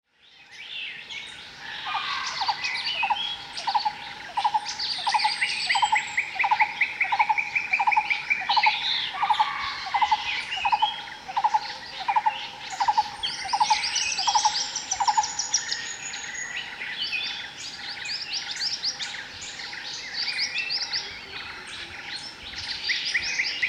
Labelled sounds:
Green-eared Barbet (Psilopogon faiostrictus)
- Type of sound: song
- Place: Cat Tien National Park, Cochinchina, Vietnam
- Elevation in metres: 370